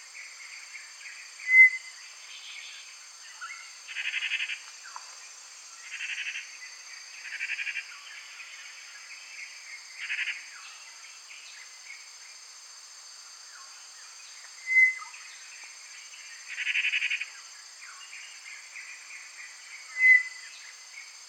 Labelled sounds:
Rwenzori Batis (Batis diops)